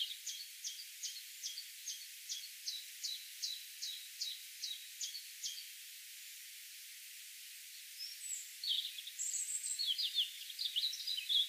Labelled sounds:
European Robin (Erithacus rubecula)
- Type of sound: song